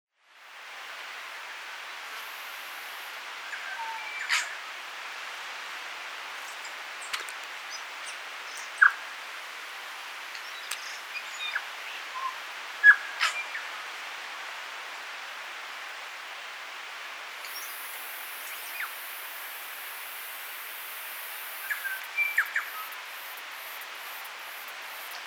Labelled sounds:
New Zealand Bellbird (Anthornis melanura)
- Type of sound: call, song
- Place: Tawharanui Regional Park, Auckland, Auckland, New Zealand
- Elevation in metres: 20
- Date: 2016-11-24 15:00
- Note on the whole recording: Natural quietsong and grating vocalizations from a male as it fed on Puhutikawa flowers 2-4m up along path near flax and open field habitats. Another bird singing in background